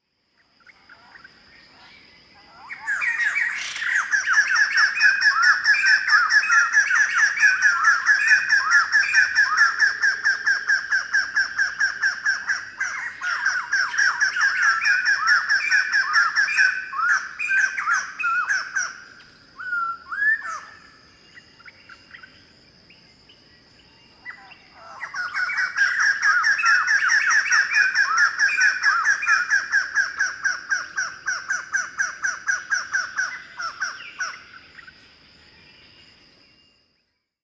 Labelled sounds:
White-crested Laughingthrush (Garrulax leucolophus)
- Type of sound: song
- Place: Radar Station Road, Khao Yai National Park, Thailand
- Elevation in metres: 750
- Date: 2016-04-26 07:00
- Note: At least two birds singing